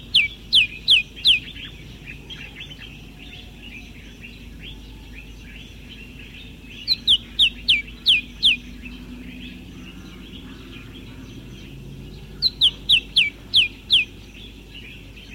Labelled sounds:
Splendid Sunbird (Cinnyris coccinigastrus)
- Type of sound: song